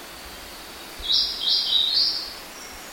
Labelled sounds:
Citrine Canary-flycatcher (Culicicapa helianthea)
- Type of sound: song
- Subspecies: helianthea
- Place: Gunung Ambang, Sulawesi, Indonesia
- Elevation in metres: 1300
- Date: 2013-09-24 09:00